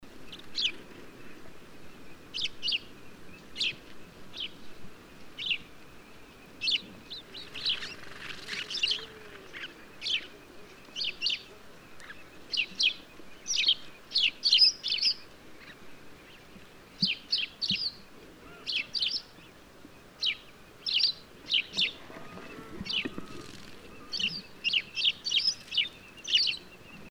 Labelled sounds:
Spanish Sparrow (Passer hispaniolensis)
- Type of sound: call
- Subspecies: transcaspicus
- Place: Kocsu, Kazakhstan
- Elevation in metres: 228
- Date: 2011-04-07 12:21
- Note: 10 individuals